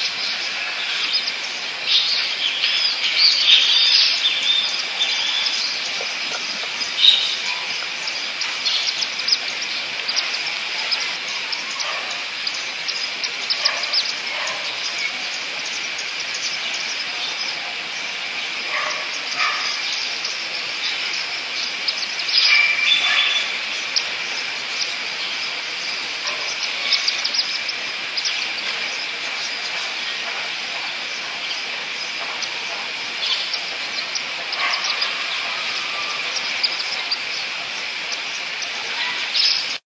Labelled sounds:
Sick's Swift (Chaetura meridionalis)